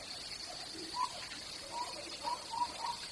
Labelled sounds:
Fluffy-backed Tit-Babbler (Macronus ptilosus)
- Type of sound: song
- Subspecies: trichorrhos
- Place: Way Kambas NP, Lampung, Sumatra, Indonesia
- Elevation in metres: 30
- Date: 2015-03-06 08:30